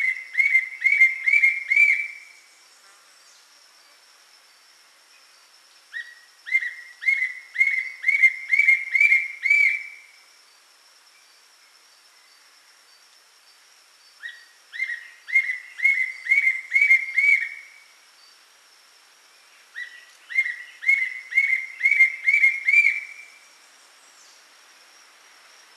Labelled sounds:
Bright-rumped Attila (Attila spadiceus)
- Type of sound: song